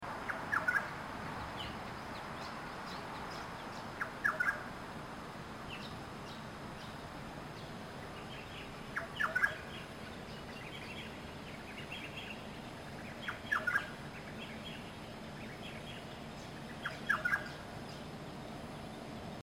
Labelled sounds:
Green Oriole (Oriolus flavocinctus)
- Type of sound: call
- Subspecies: flavocinctus
- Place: Darwin City, Darwin Municipality, Northern Territory, Australia
- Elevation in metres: 30
- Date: 2017-04-14 07:00